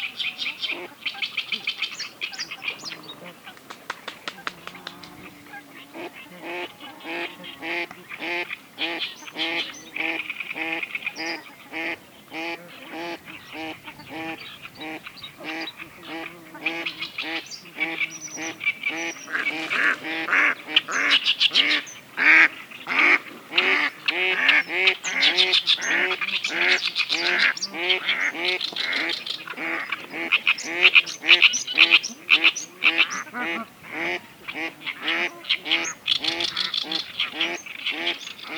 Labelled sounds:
Eastern Spot-billed Duck (Anas zonorhyncha)
- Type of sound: call